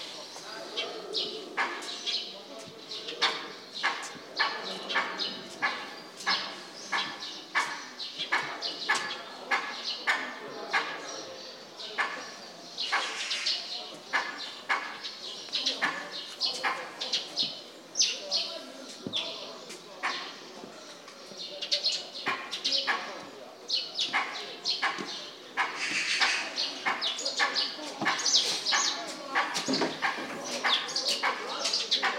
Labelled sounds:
Brown Eared Pheasant (Crossoptilon mantchuricum)
- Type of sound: call